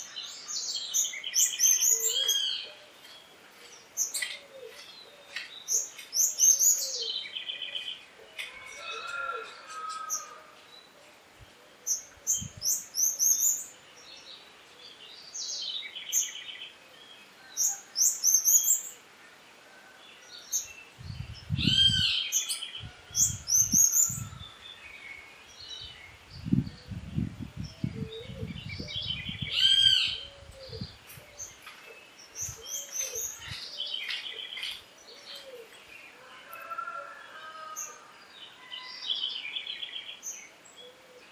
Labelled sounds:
Crowned Slaty Flycatcher (Griseotyrannus aurantioatrocristatus)
- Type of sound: song